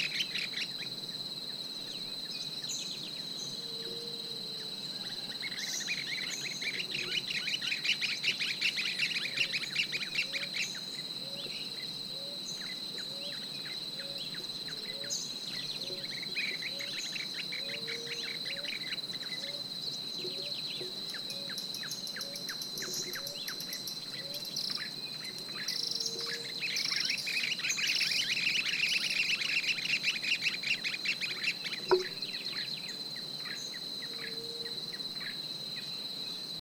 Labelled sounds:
Yellow Tyrannulet (Capsiempis flaveola)
- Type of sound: song